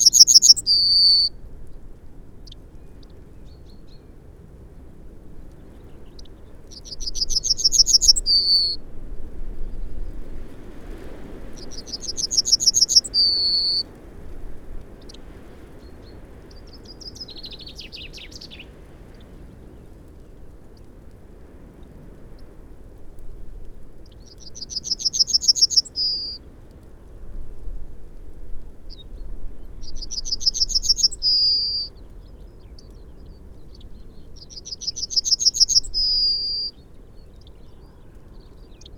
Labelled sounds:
Yellowhammer (Emberiza citrinella)